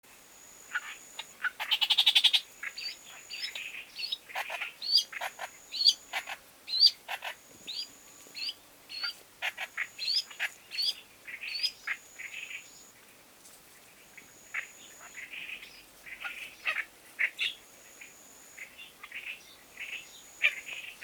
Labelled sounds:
Clamorous Reed Warbler (Acrocephalus stentoreus)
- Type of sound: call, song
- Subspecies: brunnescens
- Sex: male
- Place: Jizzakh District, Jizzakh Province, Uzbekistan
- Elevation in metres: 300
- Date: 2014-05-07 05:30